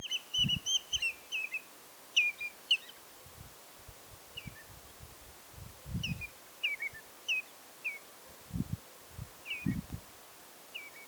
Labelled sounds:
Common Redshank (Tringa totanus)
- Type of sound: call, song
- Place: Cabanas de Tavira (near Cabanas), Tavira, Faro, Portugal
- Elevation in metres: 0
- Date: 2018-09-06 20:15
- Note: Já estava praticamente de noite e não consegui ver a ave. A gravação foi feita junto a uma ribeira que sofre influencia das marés e junto a salinas. It was almost night and I could not see the bird. The recording was done next to a stream that is influenced by the tides and next to salinas